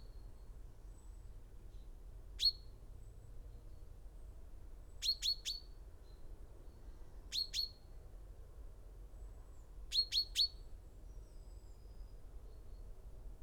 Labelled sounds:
Common Chaffinch (Fringilla coelebs)